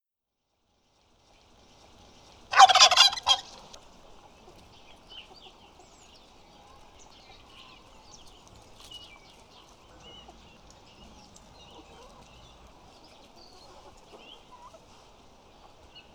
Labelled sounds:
Wild Turkey (Meleagris gallopavo)
- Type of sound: song
- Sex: male
- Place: Civita, Province of Cosenza, Calabria, Italy
- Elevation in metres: 460
- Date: 2022-02-13 15:34
- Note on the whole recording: Males Diplaying near a farm